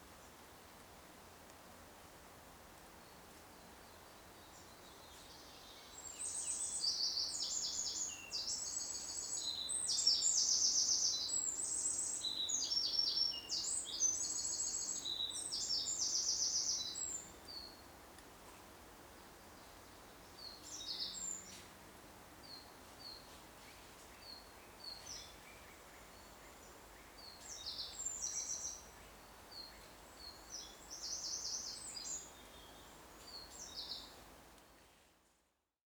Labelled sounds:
Eurasian Wren (Troglodytes troglodytes)
- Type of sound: song